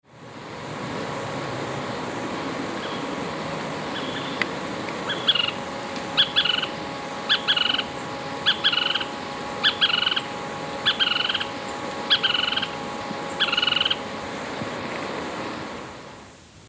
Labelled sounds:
Tschudi's Tapaculo (Scytalopus acutirostris)
- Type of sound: song
- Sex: male
- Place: Huánuco: Carpish Tunnel, Peru
- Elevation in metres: 2760
- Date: 1983-08-08 17:45
- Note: Collected (ZMUC 80034). Same individual as XC20170. Ref.: NK 1983-84 VIIB 271-276